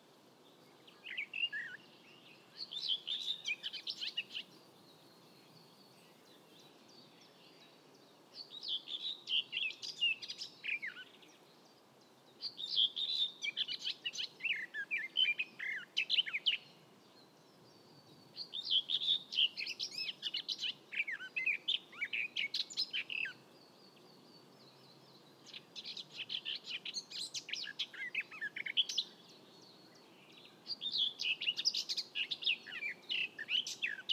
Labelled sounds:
Garden Warbler (Sylvia borin)